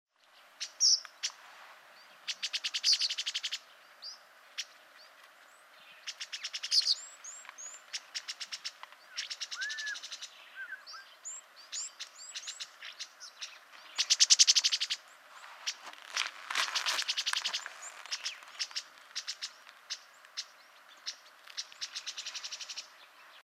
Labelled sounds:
Speckle-fronted Weaver (Sporopipes frontalis)
- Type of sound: call
- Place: Jemma Valley, Ethiopia
- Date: 2015-12-01 16:00
- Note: Near nests